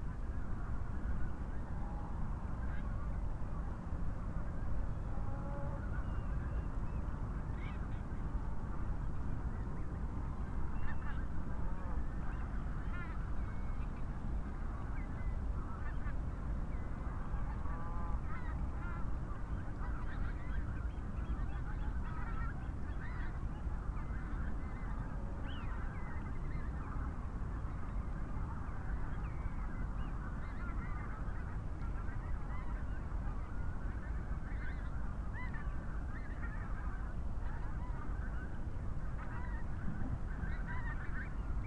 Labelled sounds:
Pink-footed Goose (Anser brachyrhynchus)